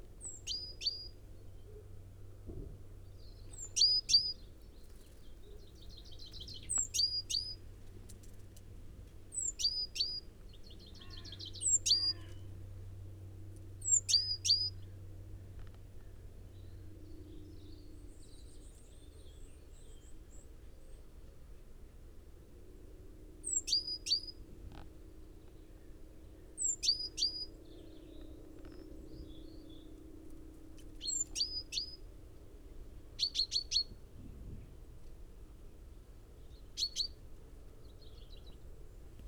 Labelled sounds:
Great Tit (Parus major)
- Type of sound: call
- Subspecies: newtoni
- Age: adult
- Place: Ryedale District (near Helperthorpe), North Yorkshire, England, United Kingdom
- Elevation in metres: 80
- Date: 2023-02-05 07:10